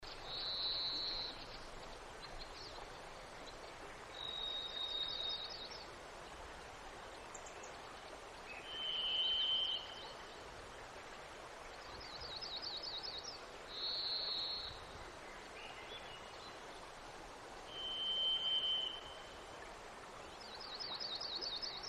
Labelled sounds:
Varied Thrush (Ixoreus naevius)
- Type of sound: song
- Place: Wolf Creek, Denali National Preserve, AK, United States
- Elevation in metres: 290
- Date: 2015-06-23 06:16
- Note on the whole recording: On the inner bend of a sinuous, clear-flowing creek. Site was located between closed white spruce forest, alder shrub, and open spruce forest. The creek flows through a band of small ponds to either side, the closest of which is about 1.5 km distant. Amplified +10 dBu for clarity